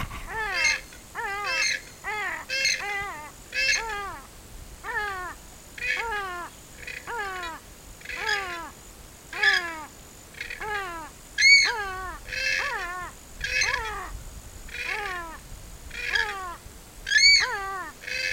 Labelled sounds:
Grey-headed Swamphen (Porphyrio poliocephalus)
- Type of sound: call
- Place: Al-Ahsa, Eastern Province, Saudi Arabia
- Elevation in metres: 100
- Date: 2020-11-20 09:00